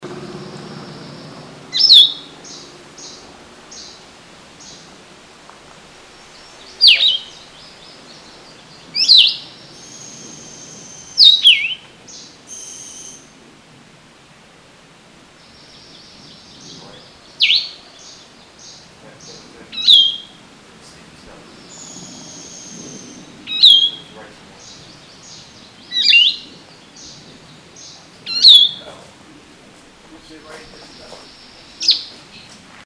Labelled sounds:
Blue-headed Vireo (Vireo solitarius)
- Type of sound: song
- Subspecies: alticola
- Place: Cherohala Skyway, Hooper Bald, Nantahala National Forest, North Carolina, United States
- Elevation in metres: 1300
- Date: 2012-06-04